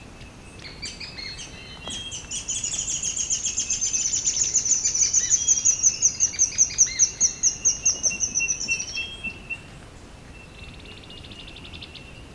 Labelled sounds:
Streak-capped Spinetail (Cranioleuca hellmayri)
- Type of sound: song
- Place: San Lorenzo road, Santa Marta mountains, Magdalena, Colombia
- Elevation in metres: 2200
- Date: 2016-04-04 07:00